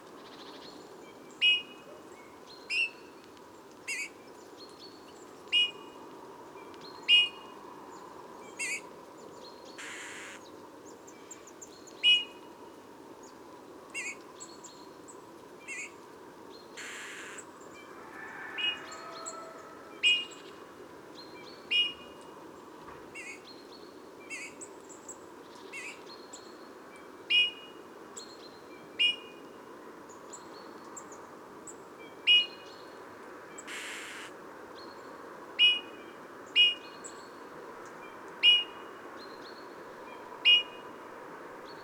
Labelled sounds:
Eurasian Bullfinch (Pyrrhula pyrrhula)
- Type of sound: call
- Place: Penderi, Valles pagasts, Latvia
- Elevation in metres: 40
- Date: 2006-11-19 09:39
- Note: Three different calls in this recording. Including a threat call to conspecific (like one in XC602109). No recollection of the scene, however. A trumpet tone call could indicate a Russian origin